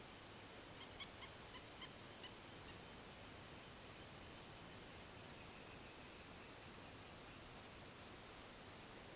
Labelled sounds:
Common Moorhen (Gallinula chloropus)
- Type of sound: nocturnal flight call
- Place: Galashiels, Scottish Borders, Scotland, United Kingdom
- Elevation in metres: 130
- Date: 2021-02-27 00:00